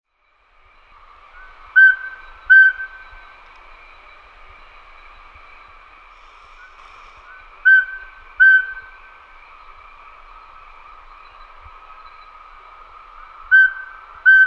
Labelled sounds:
Mountain Scops Owl (Otus spilocephalus)
- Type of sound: song
- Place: Anmashan, Taiwan
- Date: 2008-03-15